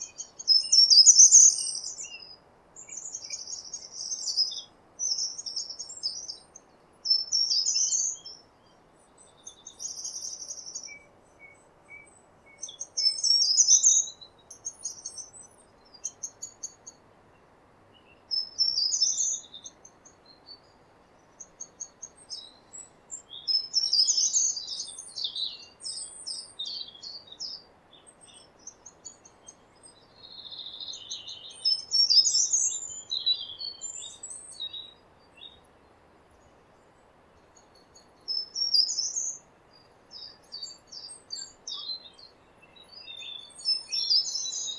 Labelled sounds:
Short-toed Treecreeper (Certhia brachydactyla)
- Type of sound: song
- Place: Rheinfelden, Rheinfelden, Aargau, Switzerland
- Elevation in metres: 300
- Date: 2018-03-25 09:00